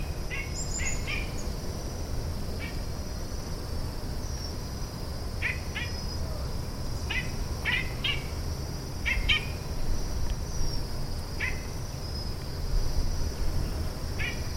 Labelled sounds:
White-throated Bulbul (Alophoixus flaveolus)
- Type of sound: call
- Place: Digboi Oilfields, Assam, India
- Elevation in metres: 180
- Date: 2010-12-22 09:00